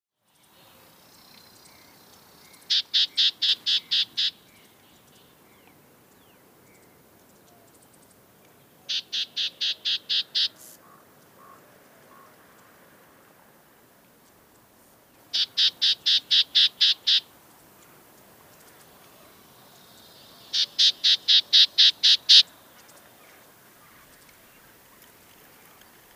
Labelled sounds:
Black-tailed Gnatcatcher (Polioptila melanura)
- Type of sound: song
- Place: Organ Pipe Cactus NM, Arizona, United States
- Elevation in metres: 500
- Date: 2011-06-15 11:49